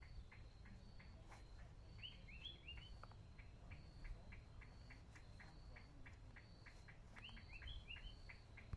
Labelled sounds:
Little Grey Greenbul (Eurillas gracilis)
- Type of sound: song
- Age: adult
- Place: Mambah-Kaba, Margibi, Liberia
- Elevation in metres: 5
- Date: 2020-10-11 09:00